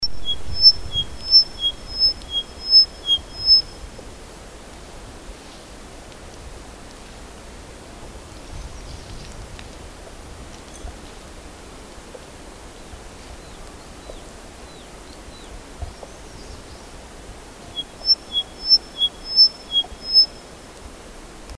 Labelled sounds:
Upland Pipit (Anthus sylvanus)
- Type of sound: song
- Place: Cheer Pheasant overlook, Pangot, Uttarakhand, India
- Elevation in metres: 2400
- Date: 2011-03-02
- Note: wouldn't believe this was a Pipit until I could see it's bill and throat moving while it sang this from a rock perch overlooking the valley